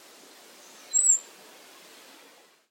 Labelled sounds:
Chestnut-backed Tanager (Stilpnia preciosa)
- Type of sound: call
- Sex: male
- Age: adult
- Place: Santa Maria do Oeste, Paraná, Brazil
- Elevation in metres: 1000
- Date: 2022-05-22 09:30